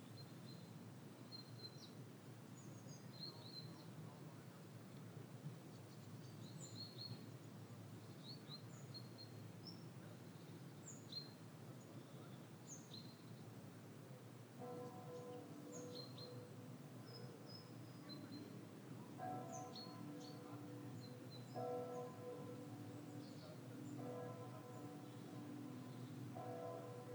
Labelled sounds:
Great Tit (Parus major)